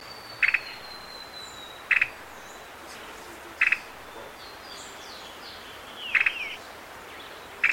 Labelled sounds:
Ochre-faced Tody-Flycatcher (Poecilotriccus plumbeiceps)
- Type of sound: song
- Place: Floresta Nacional de Passo Fundo, Mato Castelhano, Mato Castelhano, Rio Grande do Sul, Brazil
- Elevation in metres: 750
- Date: 2013-11-08 09:00
- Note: On bamboo stumps